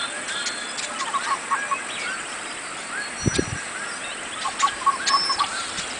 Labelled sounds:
Bare-faced Ibis (Phimosus infuscatus)
- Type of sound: flight call, song
- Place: Petrolândia, Santa Catarina, Brazil
- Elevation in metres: 460
- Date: 2011-10-09 13:43